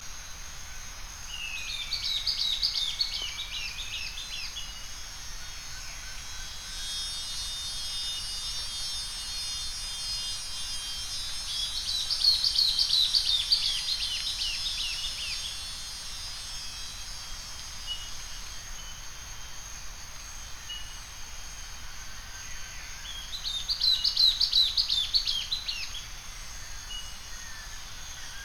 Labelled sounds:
Spot-backed Antbird (Hylophylax naevius)
- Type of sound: call, song
- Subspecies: ochraceus
- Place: Carajás, Aguas Claras area, Pará, Brazil
- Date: 2005-01-13 06:15
- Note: ID certainty 100%. (Archiv. tape 353 side A track 11 seq. A)